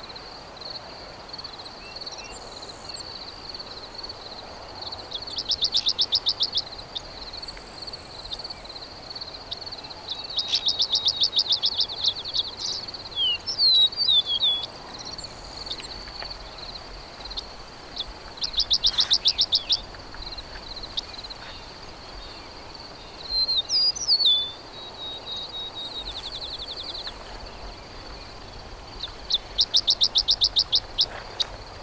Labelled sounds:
Eastern Meadowlark (Sturnella magna)
- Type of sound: song